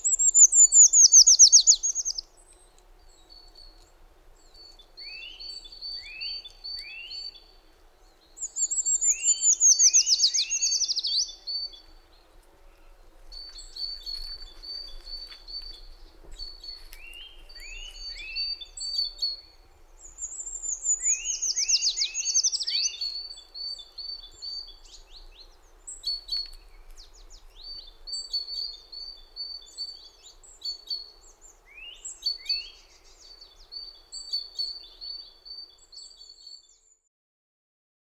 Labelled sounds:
Eurasian Treecreeper (Certhia familiaris)